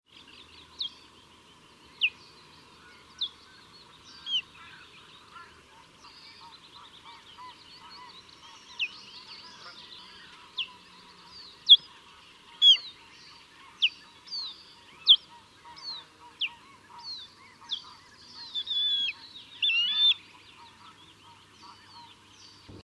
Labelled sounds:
Western Osprey (Pandion haliaetus)
- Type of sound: call
- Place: Ryholm, Västergötland, Sweden
- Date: 2009-05-02
- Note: call from a pair